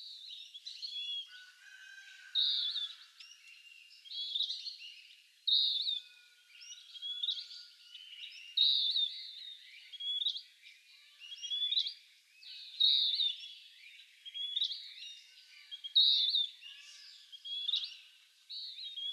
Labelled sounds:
Western Wood Pewee (Contopus sordidulus)